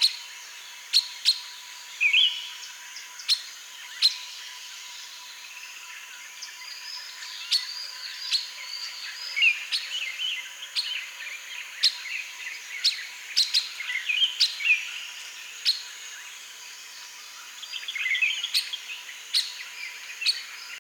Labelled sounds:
Brown-capped Weaver (Ploceus insignis)
- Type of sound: call